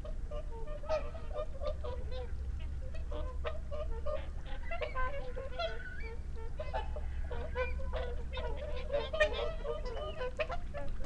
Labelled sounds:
Whooper Swan (Cygnus cygnus)